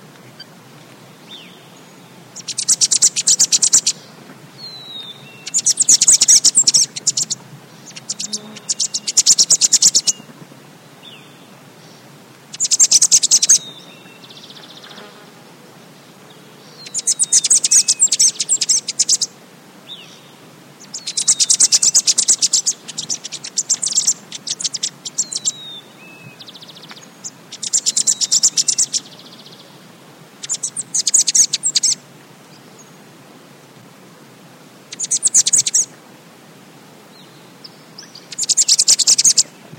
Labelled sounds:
Tamarugo Conebill (Conirostrum tamarugense)
- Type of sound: song